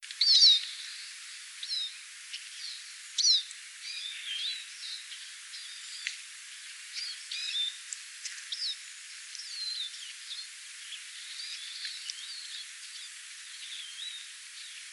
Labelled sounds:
Eurasian Siskin (Spinus spinus)
- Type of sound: flight call
- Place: Siebentischwald, Augsburg, Bavarian Swabia, Bavaria, Germany
- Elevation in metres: 500
- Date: 2014-11-12 09:00